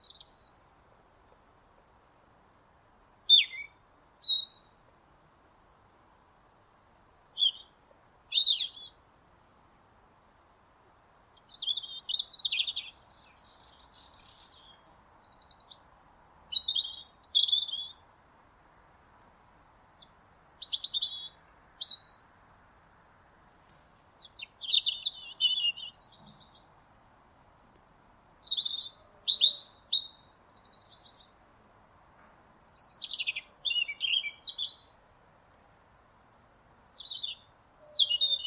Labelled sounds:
European Robin (Erithacus rubecula)
- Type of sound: song